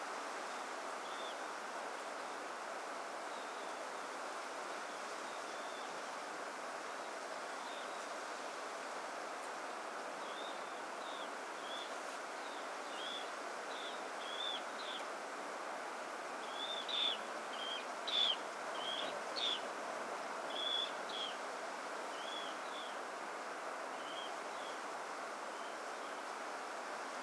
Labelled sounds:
Dunlin (Calidris alpina)
- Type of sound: call, flight call, nocturnal flight call
- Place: Knott End-on-Sea, Fylde, Lancashire, England, United Kingdom
- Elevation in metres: 0
- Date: 2019-05-22 00:26